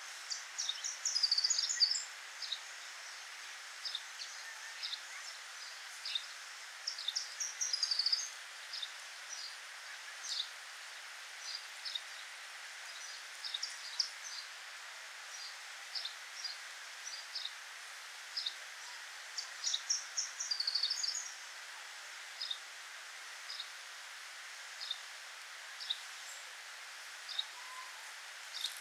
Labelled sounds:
Purple-banded Sunbird (Cinnyris bifasciatus)
- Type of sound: song